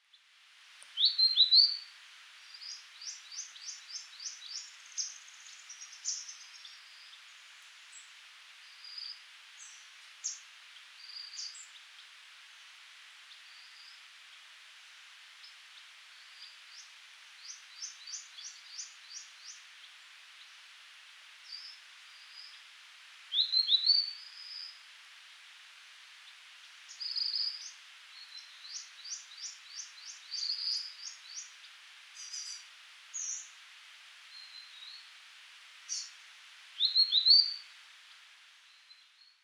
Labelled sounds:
Grey-headed Canary-flycatcher (Culicicapa ceylonensis)
- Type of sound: song
- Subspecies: calochrysea
- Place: Tad Houa Khone, Sekong, Laos
- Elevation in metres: 140
- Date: 2022-01-31 07:20
- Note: Also a Minivet sp. calling a few times